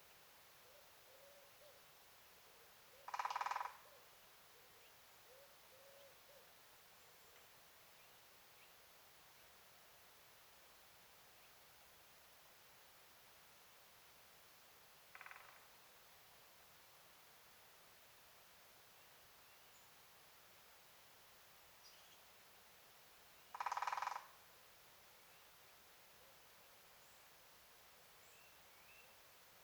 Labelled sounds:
Great Spotted Woodpecker (Dendrocopos major)